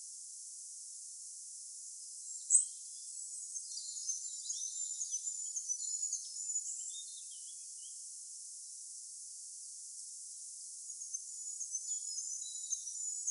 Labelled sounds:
Goldcrest (Regulus regulus)
- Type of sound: song